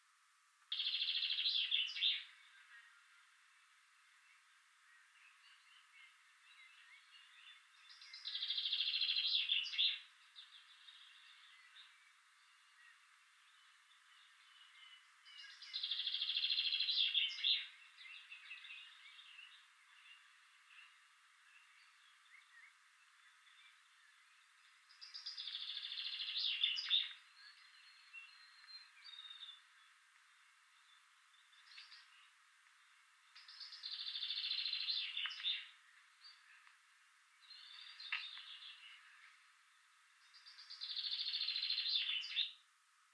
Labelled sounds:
Common Chaffinch (Fringilla coelebs)
- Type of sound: song
- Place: Waimangu, Rotorua District, Bay Of Plenty, New Zealand
- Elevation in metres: 460
- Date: 2018-11-19 10:00